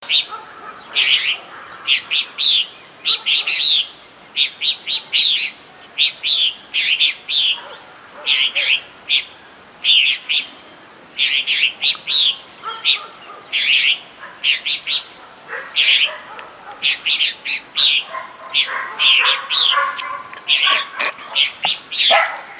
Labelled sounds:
Grey-breasted Martin (Progne chalybea)
- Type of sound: alarm call
- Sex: female, male
- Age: adult
- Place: Reserva do Setor Sítio de Recreio Caraíbas-Goiânia, Goiás, Brazil
- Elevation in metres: 750
- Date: 2020-11-29 17:51
- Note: Interessante essa vocalização. Esse casal fez ninho nas telhas da garagem e o filhote caiu. Peguei e coloquei-o novamente no ninho com a desaprovação dos pais é claro. Desde então, todas as vezes que elas me viam ficavam me rodeando e produzindo esse som de alerta como quisessem que eu saísse do local